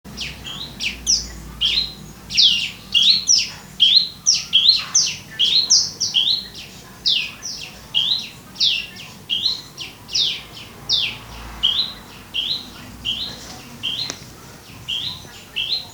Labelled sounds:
Common Tailorbird (Orthotomus sutorius)
- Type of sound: call
- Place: Tambon Sai Ma, Amphoe Mueang Nonthaburi, Chang Wat Nonthaburi, Thailand
- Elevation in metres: 10
- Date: 2017-12-23 14:00
- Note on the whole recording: 3 individuals were looking for something imperatively